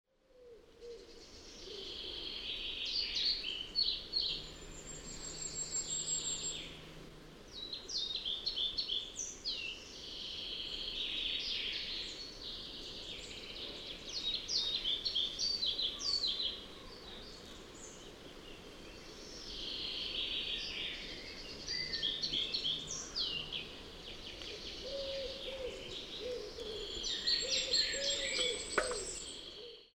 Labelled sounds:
Common Firecrest (Regulus ignicapilla)
- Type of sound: song
- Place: Uppsala, Uppsala län, Sweden
- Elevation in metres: 20
- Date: 2018-05-26 13:15
- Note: 00:04,00:26